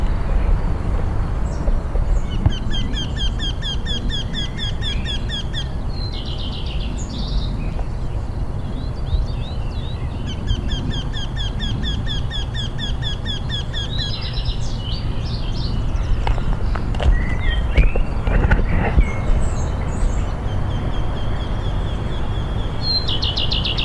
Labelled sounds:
Eurasian Wryneck (Jynx torquilla)
- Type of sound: song
- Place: Lörrach (near Weil am Rhein), Freiburg, Baden-Württemberg, Germany
- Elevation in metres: 340
- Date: 2018-05-25 08:00